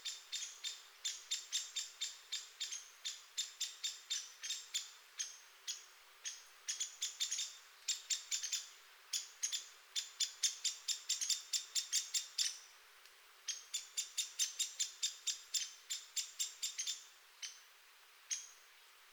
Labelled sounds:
Downy Woodpecker (Dryobates pubescens)
- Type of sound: call
- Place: Bear Hollow Mountain WMA, Franklin County, Tennessee, United States
- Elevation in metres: 537
- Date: 2007-05-11 17:36
- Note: Excited crest-raising and lots of chipping by three birds in a single tree top